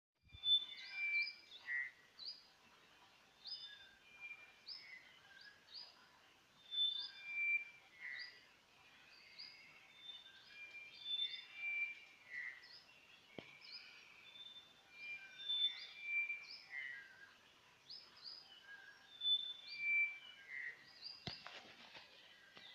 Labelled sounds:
Brown-throated Wattle-eye (Platysteira cyanea)
- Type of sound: song
- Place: Rubondo island NP, Tanzania
- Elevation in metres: 1117
- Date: 2019-06-19 09:08